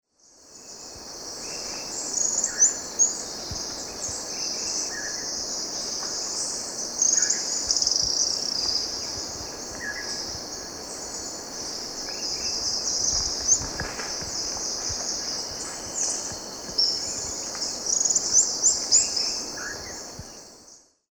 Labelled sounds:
Spectacled Bristle Tyrant (Pogonotriccus orbitalis)
- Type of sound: call, song
- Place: Napo: 3 km NW Guagua Sumaco, Ecuador
- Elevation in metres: 1260
- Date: 2001-11-29
- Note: Moore et al. 2013: Bird Sounds of Ecuador DVD 15 min after playback